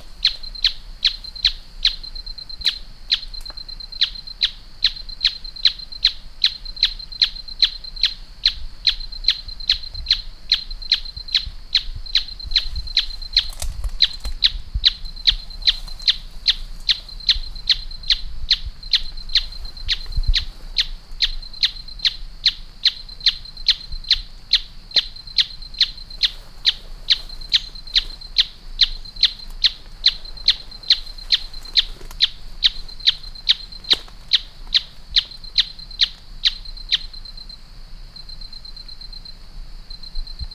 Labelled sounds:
Rock Tapaculo (Scytalopus petrophilus)
- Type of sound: song